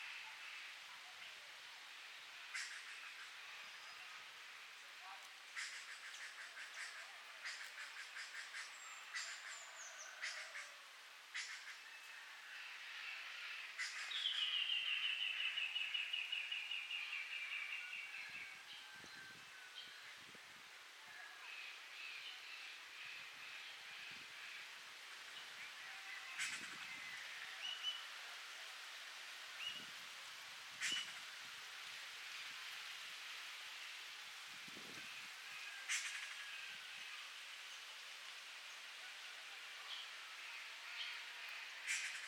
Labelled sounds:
Band-backed Wren (Campylorhynchus zonatus)
- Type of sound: call
- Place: Colosó, Sucre, Colombia
- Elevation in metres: 140
- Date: 2017-02-21 17:00
- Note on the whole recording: Recording edited for clarity. Habitat is a forest arroyo with currently low water flow